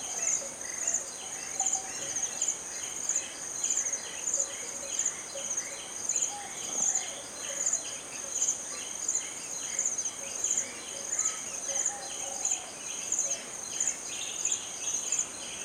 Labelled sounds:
Spotted Dove (Spilopelia chinensis)
- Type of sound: song